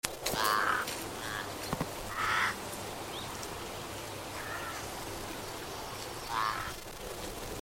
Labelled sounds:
Pied Crow (Corvus albus)
- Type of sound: call
- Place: Velddrif, South Africa
- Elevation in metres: 10
- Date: 2009-11-03 13:57